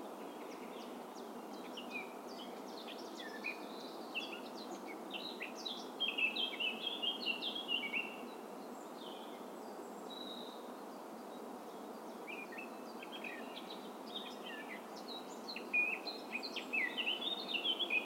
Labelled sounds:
Eurasian Blackcap (Sylvia atricapilla)
- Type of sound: song